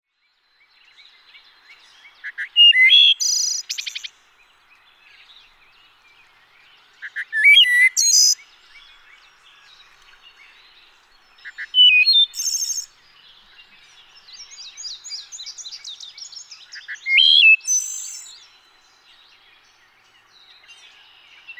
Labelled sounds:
Wood Thrush (Hylocichla mustelina)
- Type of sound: song
- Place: Elsen's Hill, DuPage County, Illinois, United States
- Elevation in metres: 240
- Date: 2020-05-24 05:19
- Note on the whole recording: Towards the end of the cut, a second singing male flies in close, approximately five meters to my left, and both sing together before the target bird flies (its final two songs are given in flight), and the second male chases after it into the same tree across the preserve